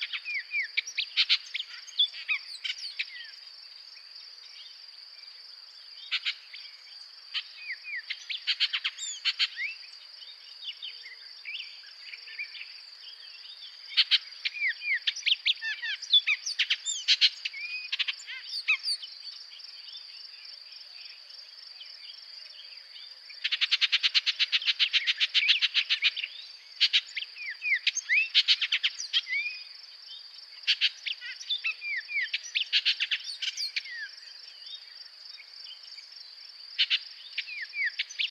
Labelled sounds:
Bullock's Oriole (Icterus bullockii)